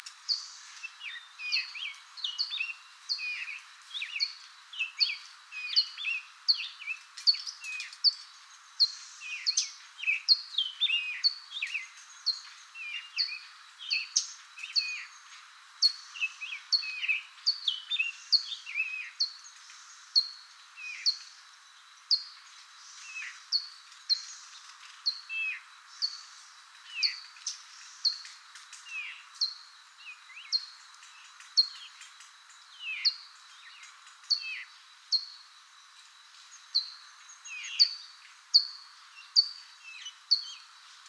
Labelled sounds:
Summer Tanager (Piranga rubra)
- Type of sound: song
- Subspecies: cooperi
- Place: Wickenburg, Maricopa County, Arizona, United States
- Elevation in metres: 600
- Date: 2019-09-21 09:24